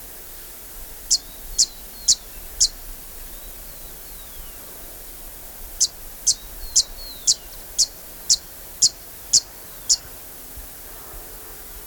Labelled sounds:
Sparkling Violetear (Colibri coruscans)
- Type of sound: call